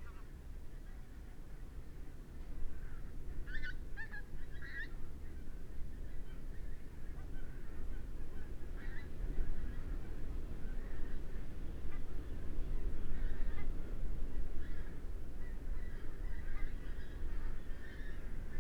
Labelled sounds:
Pink-footed Goose (Anser brachyrhynchus)